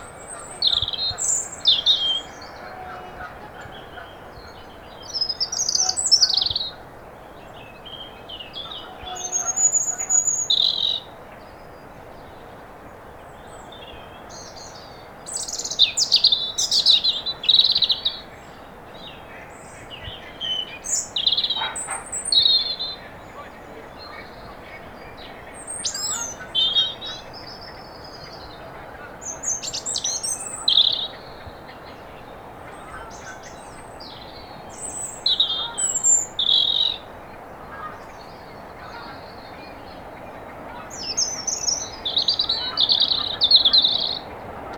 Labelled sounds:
European Robin (Erithacus rubecula)
- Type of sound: song